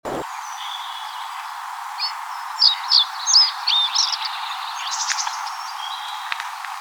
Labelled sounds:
Common Reed Bunting (Emberiza schoeniclus)
- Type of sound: song
- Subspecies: schoeniclus
- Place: Loch Albhaidh, Strath Spè, Na Gaidhealtachd, Scotland, United Kingdom
- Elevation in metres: 200
- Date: 2021-03-18 10:39